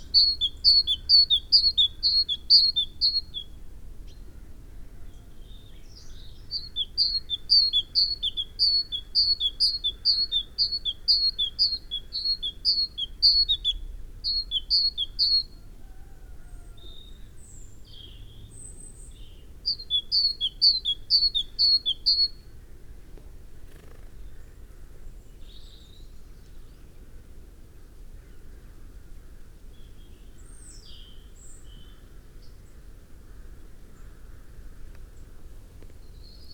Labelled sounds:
Great Tit (Parus major)
- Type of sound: call